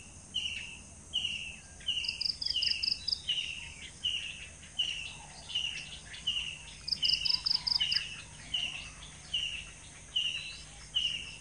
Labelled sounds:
White-throated Kingfisher (Halcyon smyrnensis)